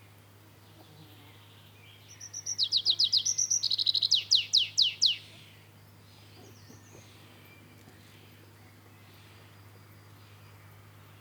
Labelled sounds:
Tree Pipit (Anthus trivialis)
- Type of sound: song